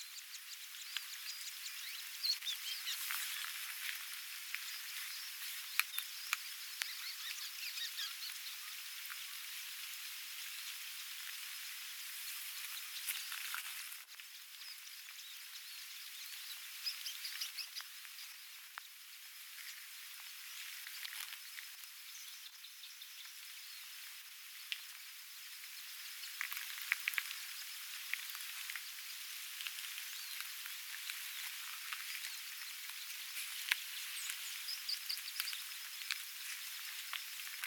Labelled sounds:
Galapagos Crake (Laterallus spilonota)
- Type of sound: call